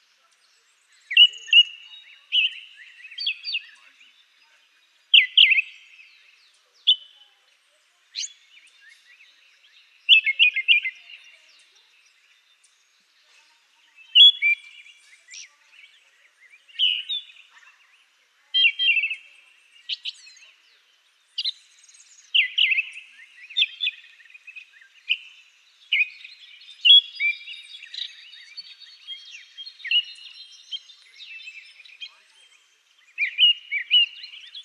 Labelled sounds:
Black Thrush (Turdus infuscatus)
- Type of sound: song